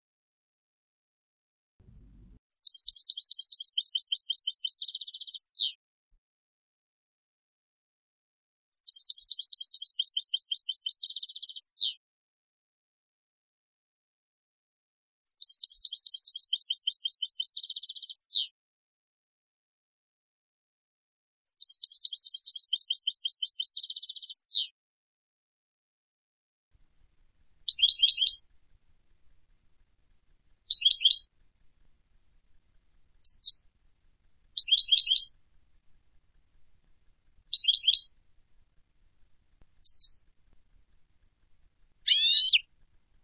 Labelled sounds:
European Goldfinch (Carduelis carduelis)
- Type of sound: song